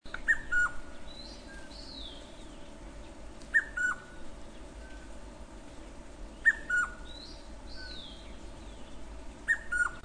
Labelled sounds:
Black-necklaced Scimitar Babbler (Erythrogenys erythrocnemis)
- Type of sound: call
- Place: Mt. Hehuan Service Station, Taroko National Park, Taiwan
- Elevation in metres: 3000
- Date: 2018-04-06 06:30
- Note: difference call after playback XC412920